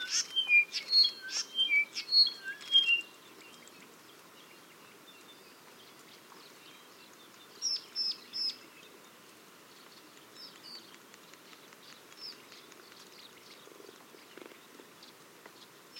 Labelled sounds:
Wing-snapping Cisticola (Cisticola ayresii)